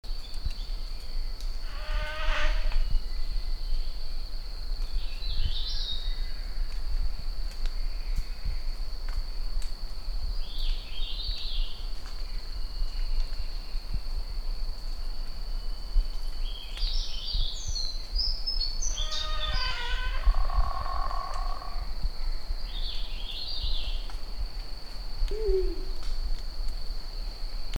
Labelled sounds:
Vogelkop Bowerbird (Amblyornis inornata)
- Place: FakFak Mountains, Papua, Indonesia
- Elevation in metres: 1300
- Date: 2009-06-27